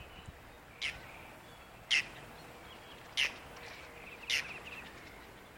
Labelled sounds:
Whiskered Tern (Chlidonias hybrida)
- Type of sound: flight call
- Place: Gmina Spytkowice, wadowicki, małopolskie, Poland
- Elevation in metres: 15
- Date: 2015-06-11 17:00